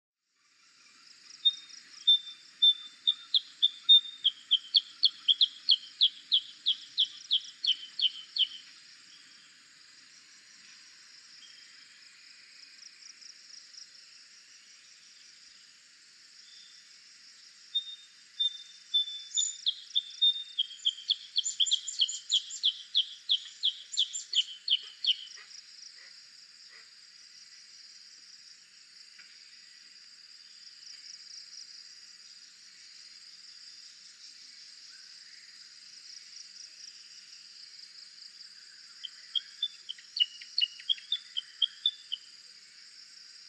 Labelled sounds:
Black-headed Bulbul (Brachypodius melanocephalos)
- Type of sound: song
- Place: Taman Negara, Pahang, Malaysia
- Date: 2014-06-01 17:30